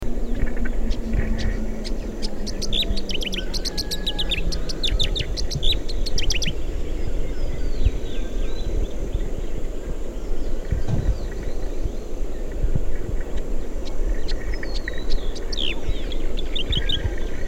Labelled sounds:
Striated Grassbird (Megalurus palustris)
- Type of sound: song
- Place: Assam side of Arunachal border on road to Tenga, India
- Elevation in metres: 200
- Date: 2012-04-18 07:00
- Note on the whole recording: Natural song series. Same bird as XC100907